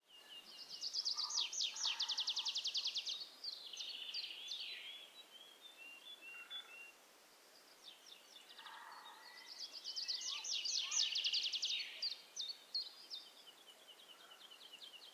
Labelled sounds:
Tree Pipit (Anthus trivialis)
- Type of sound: song
- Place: Sobibór Forest, Włodawa, włodawski, lubelskie, Poland
- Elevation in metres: 170
- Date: 2022-04-28 10:40
- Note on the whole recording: pine forest with bogs around